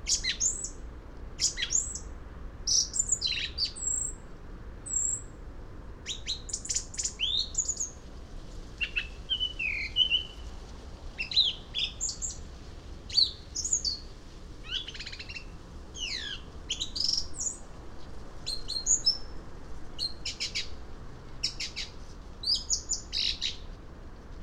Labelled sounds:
Song Thrush (Turdus philomelos)
- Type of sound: song